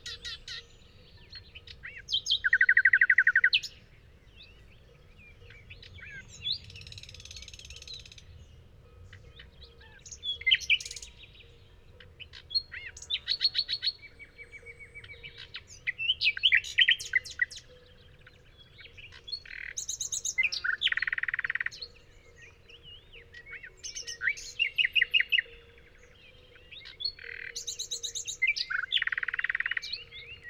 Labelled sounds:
Common Nightingale (Luscinia megarhynchos)
- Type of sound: song